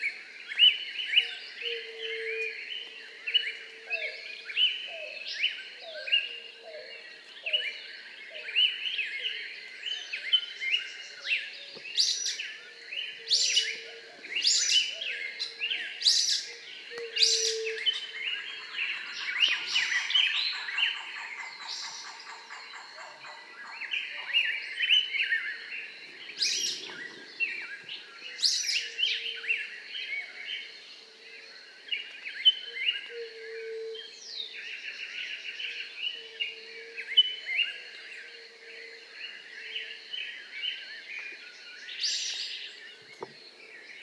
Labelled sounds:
Yellow-billed Cuckoo (Coccyzus americanus)